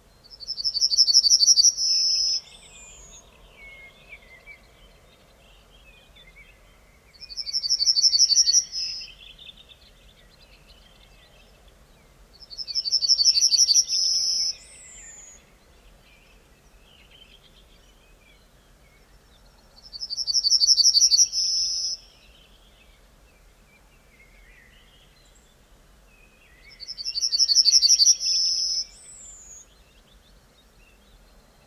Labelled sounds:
Yellowhammer (Emberiza citrinella)
- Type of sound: song